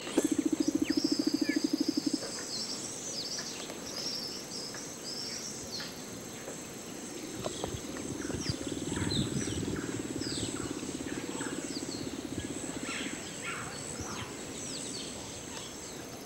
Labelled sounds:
Paint-billed Crake (Neocrex erythrops)
- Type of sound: purring
- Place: Tucupita area, Delta Amac, Venezuela
- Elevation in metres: 20
- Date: 2003-08-02 17:00
- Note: ID certainty 100%. (Archiv. tape 175 side A track 26 seq. D)